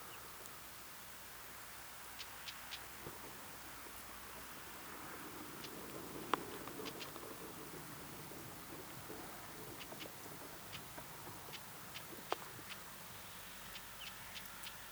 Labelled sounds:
Booted Warbler (Iduna caligata)